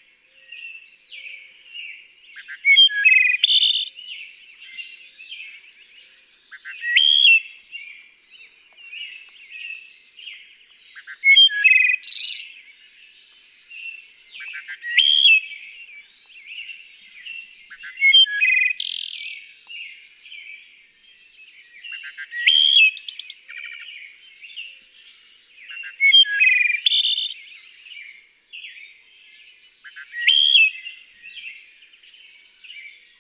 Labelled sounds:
Wood Thrush (Hylocichla mustelina)
- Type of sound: dawn song